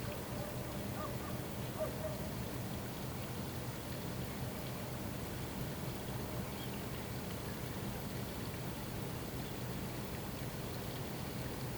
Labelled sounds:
Little Ringed Plover (Charadrius dubius)
- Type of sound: call
- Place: Great Britain (near Sheffield), South Yorkshire, England, United Kingdom
- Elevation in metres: 100
- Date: 2020-05-03 04:06